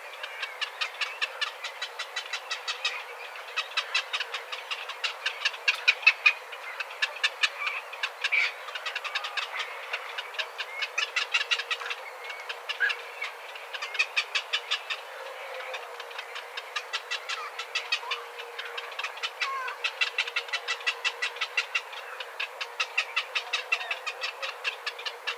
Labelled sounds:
Black-crowned Night Heron (Nycticorax nycticorax)